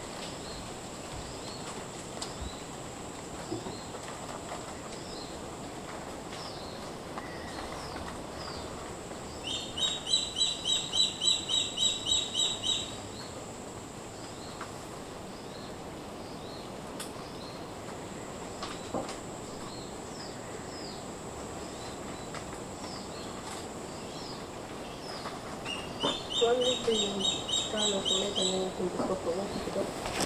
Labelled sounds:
Grey Goshawk (Accipiter novaehollandiae)
- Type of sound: call